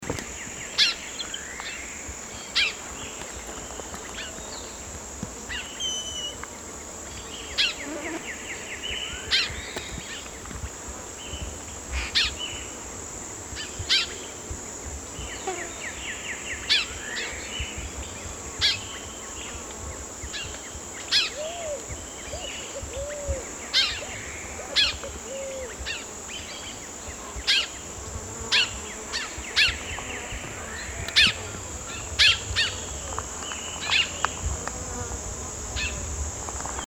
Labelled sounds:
Red-capped Cardinal (Paroaria gularis)
- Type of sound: song
- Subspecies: cervicalis
- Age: adult
- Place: Vila Bela da Santíssima Trindade, State of Mato Grosso, Brazil
- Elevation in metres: 200
- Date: 2020-11-05 08:00